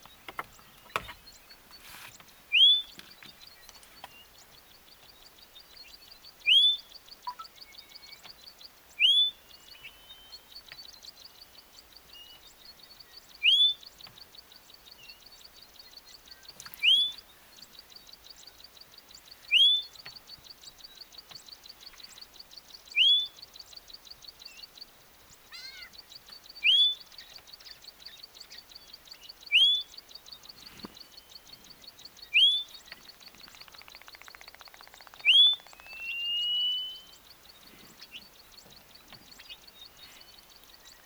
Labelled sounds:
Cape Longclaw (Macronyx capensis)
- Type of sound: call